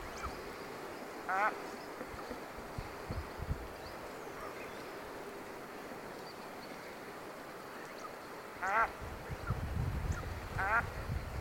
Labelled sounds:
Common Shelduck (Tadorna tadorna)
- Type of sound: call
- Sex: female, male
- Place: Montsià (near Riumar), Tarragona, Catalunya, Spain
- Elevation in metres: 0
- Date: 2023-03-26 09:00